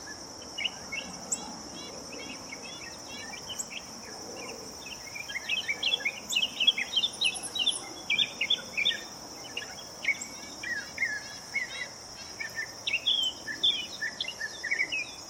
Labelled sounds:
Northern Mockingbird (Mimus polyglottos)
- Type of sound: song